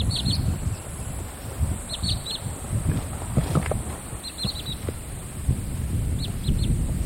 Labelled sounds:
Wood Sandpiper (Tringa glareola)
- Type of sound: song
- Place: East Levee, Freeport, Papua, Indonesia
- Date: 2002-04-08 17:30